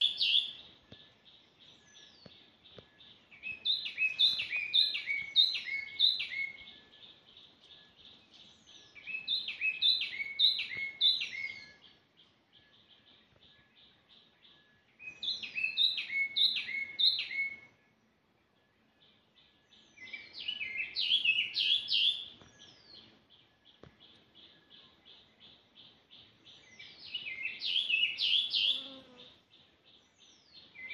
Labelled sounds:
Rüppell's Robin-Chat (Cossypha semirufa)
- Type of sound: song
- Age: adult
- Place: Gatamaiyu Forest Reserve, Kiambu County, Kenya
- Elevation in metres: 2300
- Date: 2023-01-10 10:19